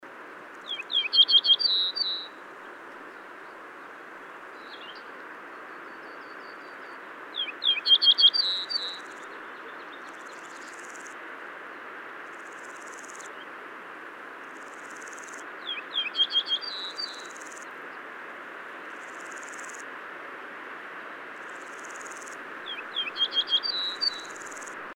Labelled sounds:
Ortolan Bunting (Emberiza hortulana)
- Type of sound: song
- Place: near Tsetserleg, Mongolia
- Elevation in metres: 2100
- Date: 2013-06-06 08:27